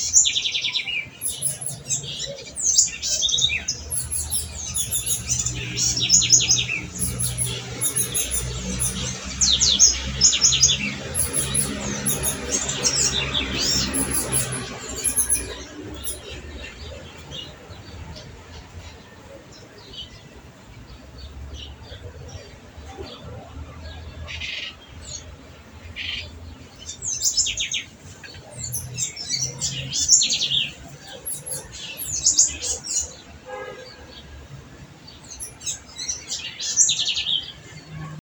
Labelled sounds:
House Wren (Troglodytes aedon)